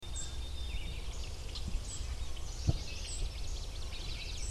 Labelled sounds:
White-throated Sparrow (Zonotrichia albicollis)
- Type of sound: call
- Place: Wood Buffalo (near Fort McMurray), Division No. 16, Alberta, Canada
- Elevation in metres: 260
- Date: 2013-06-01 05:00
- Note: Very high chirp note